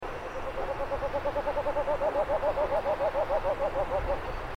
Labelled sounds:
Long-tufted Screech Owl (Megascops sanctaecatarinae)
- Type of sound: song
- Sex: male
- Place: Arroyo Aguará, Reserva de Usos Múltiples Guaraní, departamento. Guaraní, Misiones, Argentina
- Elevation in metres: 440
- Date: 2005-10-04 19:30
- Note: El 4 de octubre 2005 entre las 19:30-20:00 hs, macho de Megascops sanctaecatarinae grabado cerca del arroyo Aguará en la Reserva de Usos Múltiples Guaraní, departamento Guaraní, Misiones, se grabaron las respuestas de una pareja al playback